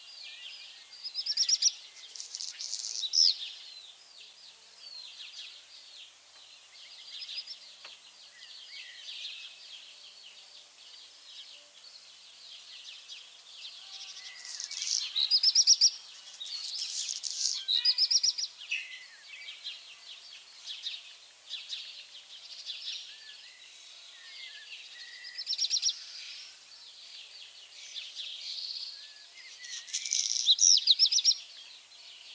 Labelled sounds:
Black Redstart (Phoenicurus ochruros)
- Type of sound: song
- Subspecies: gibraltariensis
- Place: Rodersdorf, Dorneck, Solothurn, Switzerland
- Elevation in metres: 360
- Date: 2019-05-06 15:00